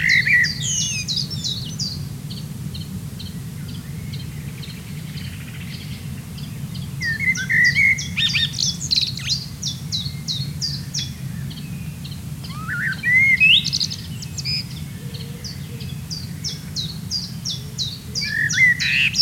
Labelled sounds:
Common Blackbird (Turdus merula)
- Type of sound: song